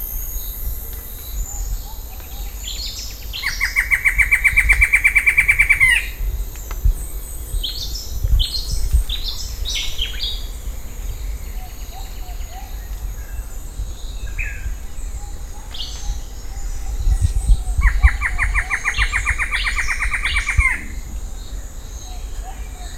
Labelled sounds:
Black-hooded Antshrike (Thamnophilus bridgesi)